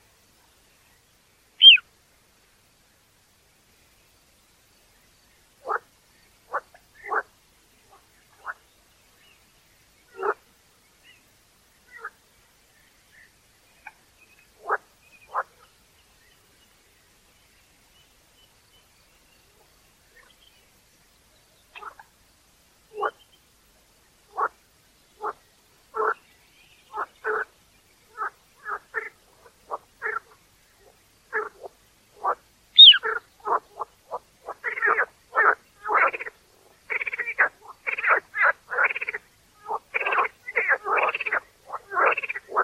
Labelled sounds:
Little Ringed Plover (Charadrius dubius)